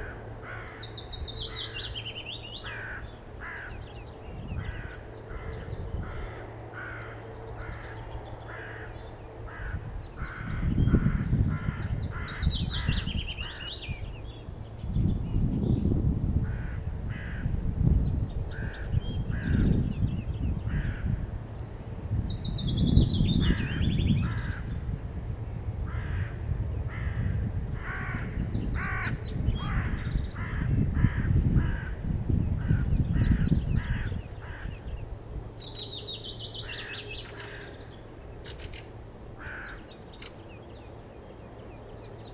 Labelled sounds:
Willow Warbler (Phylloscopus trochilus)
- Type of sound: song